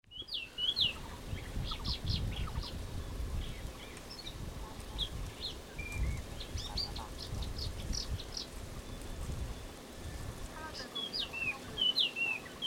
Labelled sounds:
Spot-throated Babbler (Pellorneum albiventre)
- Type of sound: song
- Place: Phu Chi Fa Forest Park, Wiang Kaen District, Chiang Rai, Thailand
- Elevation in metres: 1700
- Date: 2011-03-24 16:14